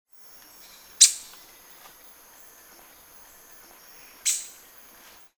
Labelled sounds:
Chestnut-crowned Gnateater (Conopophaga castaneiceps)
- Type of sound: call
- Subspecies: castaneiceps
- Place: Wildsumaco, 5km NW Guagua Sumaco, Napo, Ecuador
- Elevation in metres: 1450
- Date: 2011-01-29 7:20